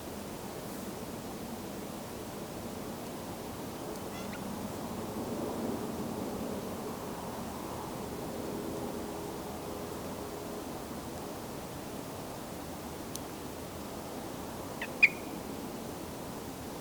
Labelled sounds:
Eurasian Jay (Garrulus glandarius)
- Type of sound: song
- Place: Cheboksary, gorod Cheboksary, Республика Чувашская - Чувашия, Russian Federation
- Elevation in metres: 190
- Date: 2016-02-27 09:00